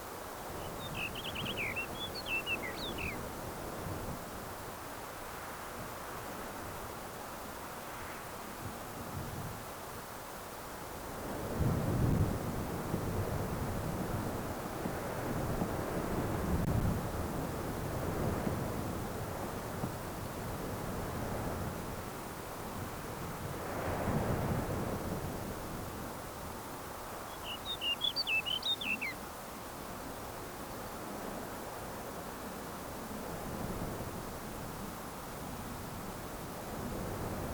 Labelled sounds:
Common Rock Thrush (Monticola saxatilis)
- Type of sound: song